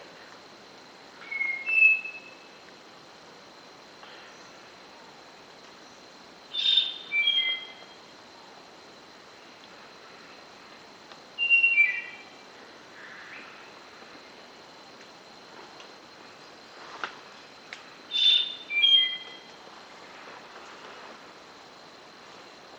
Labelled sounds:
Speckled Nightingale-Thrush (Catharus maculatus)
- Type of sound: song
- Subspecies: maculatus
- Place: Wildsumaco, 5km NW Guagua Sumaco, Napo, Ecuador
- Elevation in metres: 1400
- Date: 2013-07-05 09:30
- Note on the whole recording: Inside secondary forest near ground